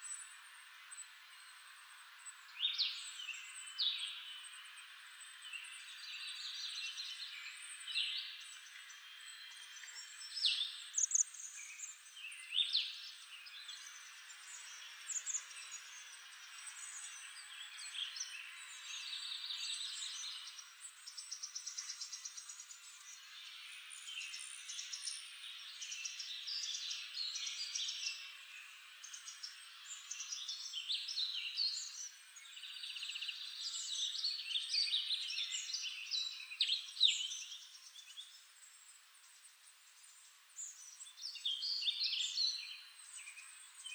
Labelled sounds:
Cassin's Vireo (Vireo cassinii)
- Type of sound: song